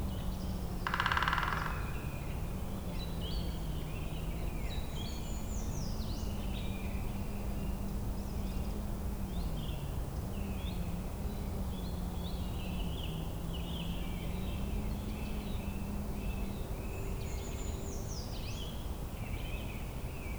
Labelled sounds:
Great Spotted Woodpecker (Dendrocopos major)